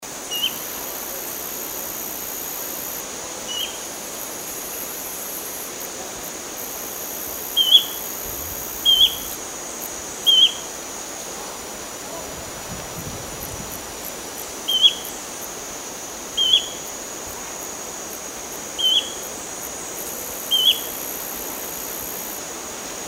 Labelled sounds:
Mistletoe Tyrannulet (Zimmerius parvus)
- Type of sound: call
- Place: Cerro Azul, Birder's View Lodge, Panama
- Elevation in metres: 1000
- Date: 2009-01-17